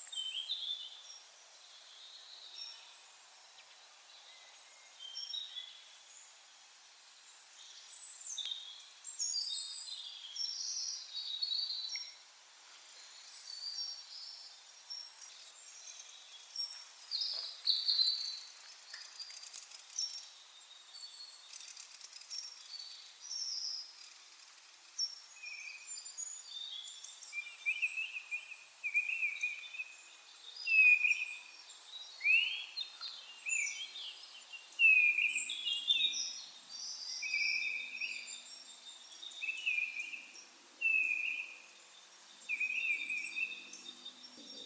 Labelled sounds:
Mistle Thrush (Turdus viscivorus)